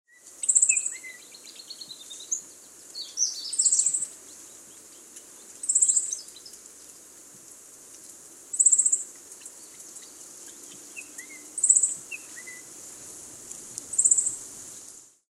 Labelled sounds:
Abyssinian Slaty Flycatcher (Melaenornis chocolatinus)
- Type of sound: call
- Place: Dinsho Headquarters, Ethiopia
- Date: 2015-12-09 16:00